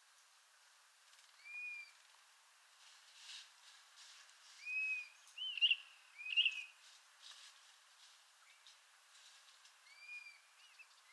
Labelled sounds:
Dusky-capped Flycatcher (Myiarchus tuberculifer)
- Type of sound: call